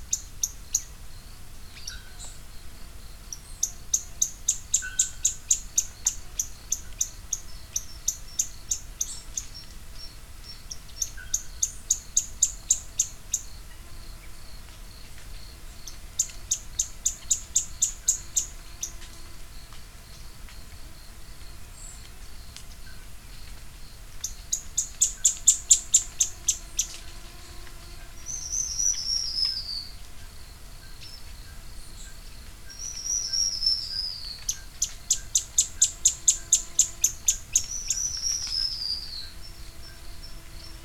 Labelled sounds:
Ochre-breasted Foliage-gleaner (Anabacerthia lichtensteini)
- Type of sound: song